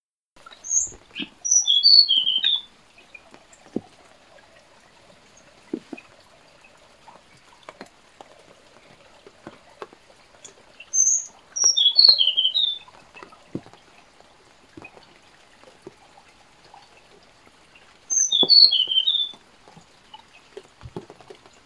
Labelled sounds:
Indochinese Blue Flycatcher (Cyornis sumatrensis)
- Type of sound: song
- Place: Si Satchanalai National Park (near Ban Kaeng), Si Satchanalai District, Sukhothai, Thailand
- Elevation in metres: 320
- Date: 2021-10-12 09:30